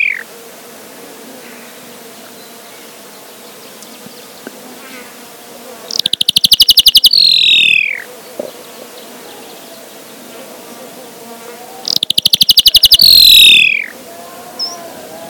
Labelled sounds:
African Rock Pipit (Anthus crenatus)